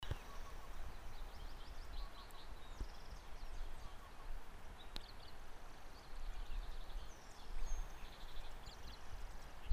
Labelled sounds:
Black-billed Cuckoo (Coccyzus erythropthalmus)
- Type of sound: song
- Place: Lake Dorothey, Las Animas County, Colorado, United States
- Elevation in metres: 2300
- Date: 2016-07-09 07:00